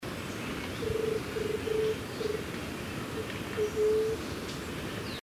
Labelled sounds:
White-tipped Dove (Leptotila verreauxi)
- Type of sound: song
- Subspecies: decolor
- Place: Loja: between Utuana and Sozoranga, Ecuador
- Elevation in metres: 1750
- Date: 1991-02-06 14:30